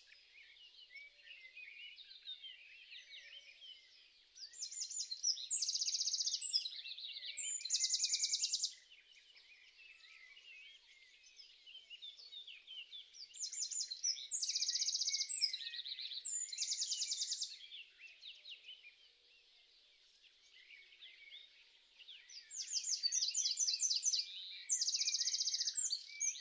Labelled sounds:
Common Blackbird (Turdus merula)